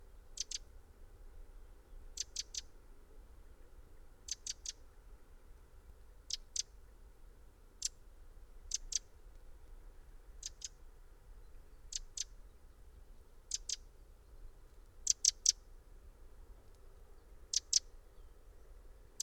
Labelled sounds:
Eurasian Wren (Troglodytes troglodytes)
- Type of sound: call
- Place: Ryedale District (near West Lutton), North Yorkshire, England, United Kingdom
- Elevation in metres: 100
- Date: 2013-10-05 06:37
- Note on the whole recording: Wren call ... not filtered ... parabolic